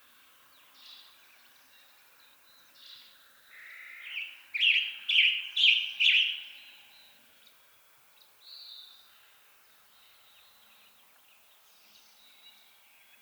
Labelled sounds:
Western Tanager (Piranga ludoviciana)
- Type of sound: song